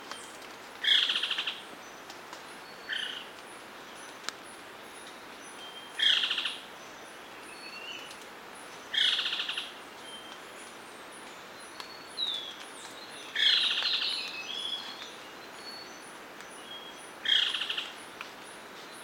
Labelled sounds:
Masked Trogon (Trogon personatus)
- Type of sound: song
- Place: Garagoa, Boyaca, Colombia
- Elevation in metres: 2300
- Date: 2019-07-01 05:45